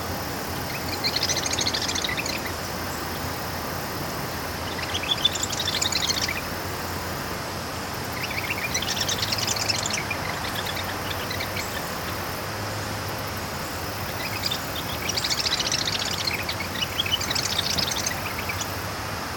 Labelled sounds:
Marsh Wren (Cistothorus palustris)
- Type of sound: song